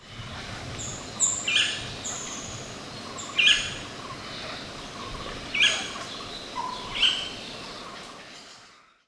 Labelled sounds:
Greater Yellownape (Chrysophlegma flavinucha)
- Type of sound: call
- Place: Fraser's Hill, Pahang, Malaysia
- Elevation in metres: 1200
- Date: 2014-03-11 08:30